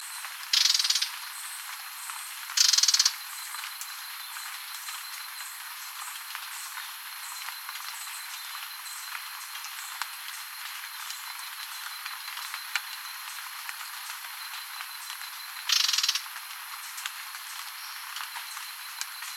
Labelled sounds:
White-breasted Wood Wren (Henicorhina leucosticta)
- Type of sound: call
- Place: Wild Sumaco, Napo, Ecuador
- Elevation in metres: 1400
- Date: 2017-10-17 11:00